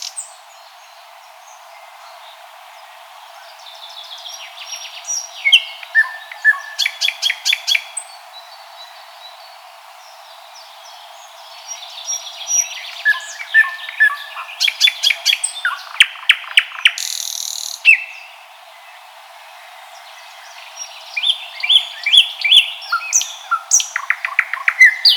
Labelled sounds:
Thrush Nightingale (Luscinia luscinia)
- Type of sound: song